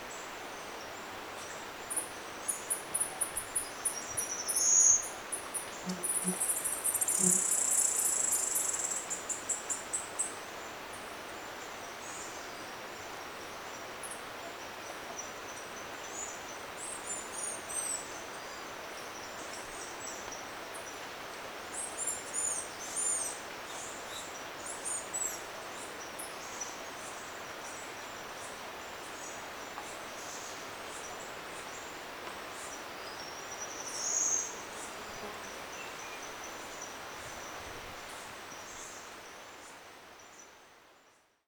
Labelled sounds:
Glistening-green Tanager (Chlorochrysa phoenicotis)
- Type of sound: song